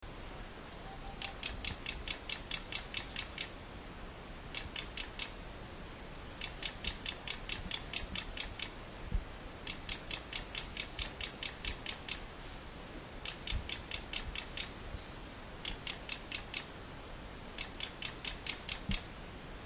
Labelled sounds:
Black-backed Puffback (Dryoscopus cubla)
- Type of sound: wing-clicking
- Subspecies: hamatus
- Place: Gwassi Hills, Kenya
- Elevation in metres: 2100
- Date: 2011-01-19 13:30
- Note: in display flight